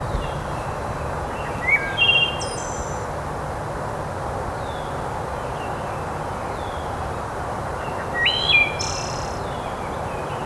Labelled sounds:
Wood Thrush (Hylocichla mustelina)
- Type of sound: song
- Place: New Jersey (near Mountainside), Union County, New Jersey, United States
- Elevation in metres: 100
- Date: 2020-05-08 07:30